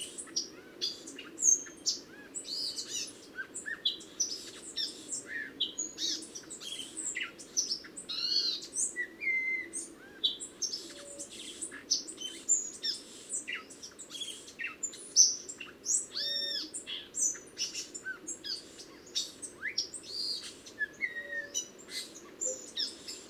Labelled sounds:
Violaceous Euphonia (Euphonia violacea)
- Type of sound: song